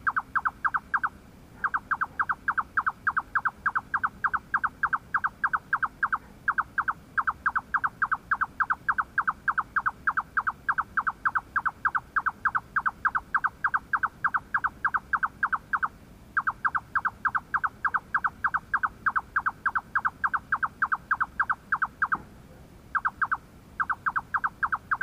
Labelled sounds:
Red-necked Nightjar (Caprimulgus ruficollis)